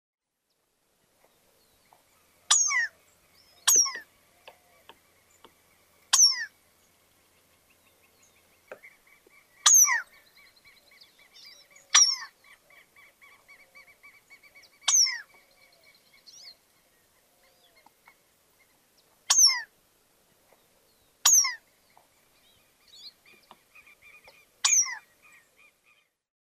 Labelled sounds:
Cream-backed Woodpecker (Campephilus leucopogon)
- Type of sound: alarm call
- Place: Estancia El Potrero (sector La Victoria), Gualeguaychu, Entre Rios, Argentina
- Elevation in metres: 30
- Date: 2008-10-17